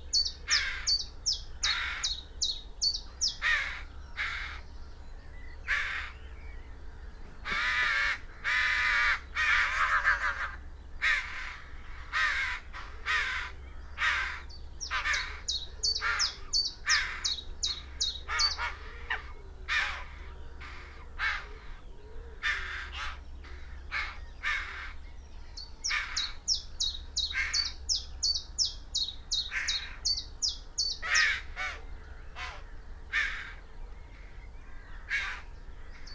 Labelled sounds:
Carrion Crow (Corvus corone)